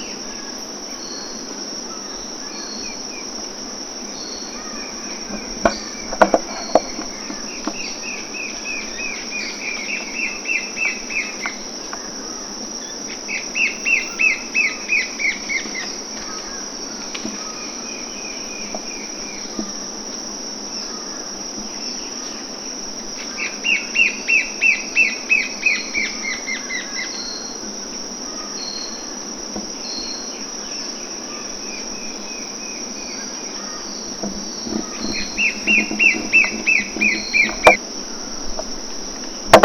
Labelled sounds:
Silvery-flanked Antwren (Myrmotherula luctuosa)
- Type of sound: song